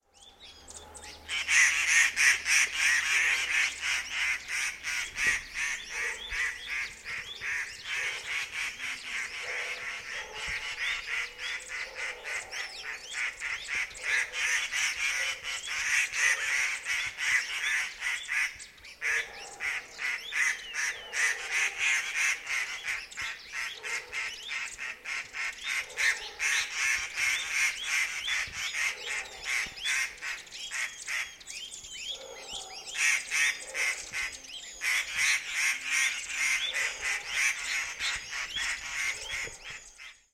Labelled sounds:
Grey Treepie (Dendrocitta formosae)
- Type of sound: alarm call
- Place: Kalahpeera, Nainital, Uttarakhand, India
- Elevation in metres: 1700
- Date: 2016-12-31 07:30
- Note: Several birds mobbing an owlet sp (Jungle or Asian Barred - not seen well enough to ascertain) with many agitated tits and warblers in attendance too